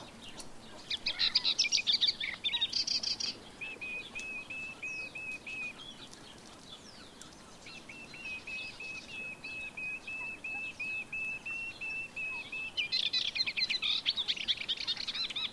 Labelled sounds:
Moustached Warbler (Acrocephalus melanopogon)
- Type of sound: song